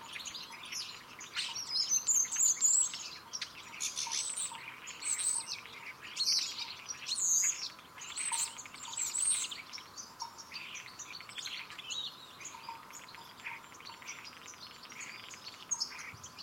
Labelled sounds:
Common Starling (Sturnus vulgaris)